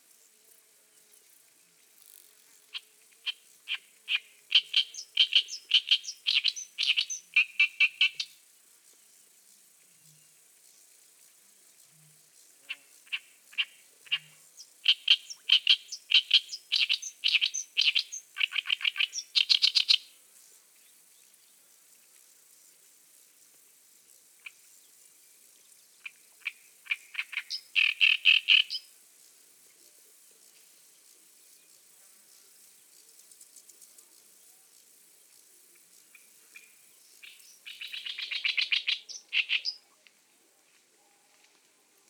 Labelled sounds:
Oriental Reed Warbler (Acrocephalus orientalis)
- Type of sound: song